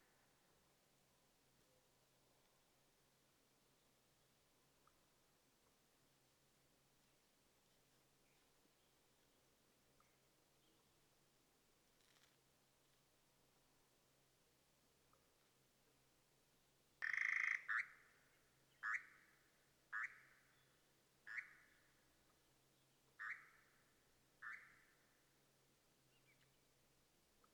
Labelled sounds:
European Nightjar (Caprimulgus europaeus)